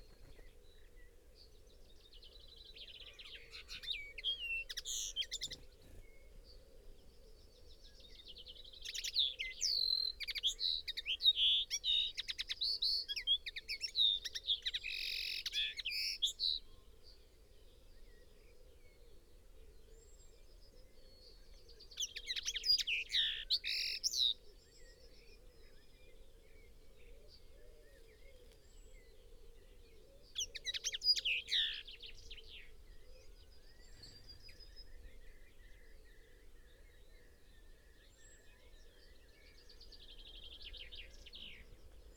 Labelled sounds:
Common Linnet (Linaria cannabina)
- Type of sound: song